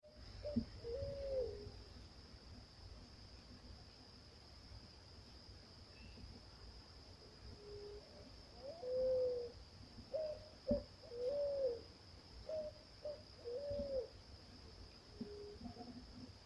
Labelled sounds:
Picazuro Pigeon (Patagioenas picazuro)
- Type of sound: song
- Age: adult
- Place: Colón, Departamento Colón, Entre Ríos, Argentina
- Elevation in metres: 10
- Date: 2020-04-01 19:00